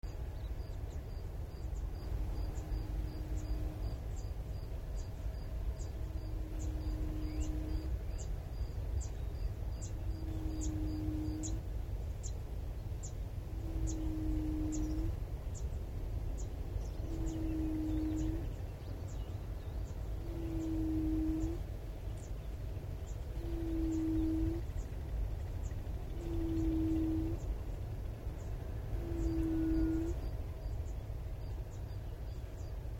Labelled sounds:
Common Buttonquail (Turnix sylvaticus)
- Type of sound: song
- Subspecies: sylvaticus
- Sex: female
- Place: sidi moussa-oualidia, el jadida, marruecos, Morocco
- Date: 2017-06-23
- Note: Sesión 11 de canto de una hembra. En esta ocasión sólo conseguí grabar de cerca uno de los ejemplares y no los dos. Volví a repetir localidad en la parcela donde grabé el día 21 de junio pues se dio la peculiar circunstancia de que había dos hembras de torillo cantando a la vez pues sus territorios eran anexos. Coloqué dos grabadoras intentando que cada uno de los aparatos coincidieran cerca del cantadero de cada uno de los ejemplares. Por desgracia hay motores de gasolina cercanos que los lugareños utilizan para accionar bombas de agua con las que regar sus parcelas de cultivo, pero el audio tiene el suficiente interés ornitológico como para subirlo a la web aun con un fuerte filtraje el cual, por otra parte, no parece afectar al canto demasiado debido a su concreto rango de frecuencia sonora. El torillo andaluz tiene una interesante inversión en los papeles sexuales poco frecuente en las aves, ya que la hembra, que es más colorida y casi un tercio mayor que el macho, canta y defiende el territorio mientras que él es quien incuba y cuida de los polluelos